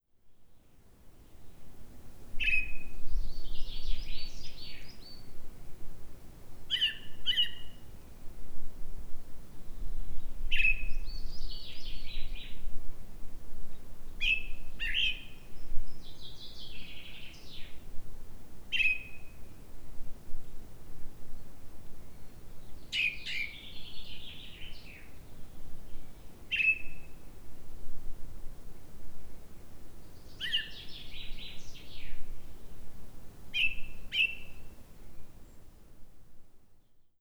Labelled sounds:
Ring Ouzel (Turdus torquatus)
- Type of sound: song
- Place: Gemeinde Dünserberg (near Dünserberg), Feldkirch, Vorarlberg, Austria
- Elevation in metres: 1600
- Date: 2024-03-20 12:00
- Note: subalpine spruce forest wSNR 37db(ISO/ITU)